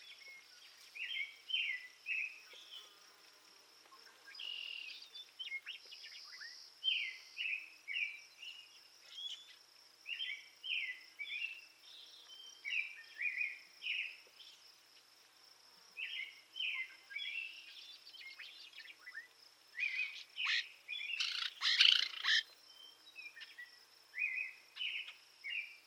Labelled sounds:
American Cliff Swallow (Petrochelidon pyrrhonota)
- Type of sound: call